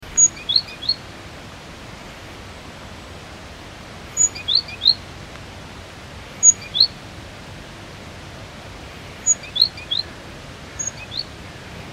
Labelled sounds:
Great Tit (Parus major)
- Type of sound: call
- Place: Wilhelmshaven, Niedersachsen, Banter See, Germany
- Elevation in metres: 2
- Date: 2015-02-13 16:29
- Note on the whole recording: in a willow tree, damp willow bushland